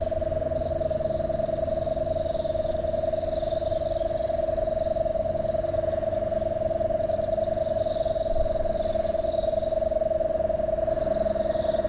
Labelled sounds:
Lesser Nighthawk (Chordeiles acutipennis)
- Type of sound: song
- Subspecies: texensis
- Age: adult
- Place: Privanzas Los Mochis Ahome, Sinaloa, Mexico
- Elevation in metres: 10
- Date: 2020-06-27 06:00